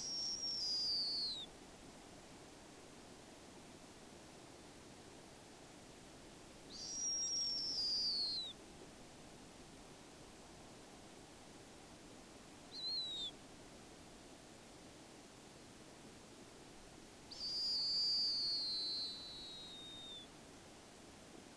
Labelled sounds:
Snowy Owl (Bubo scandiacus)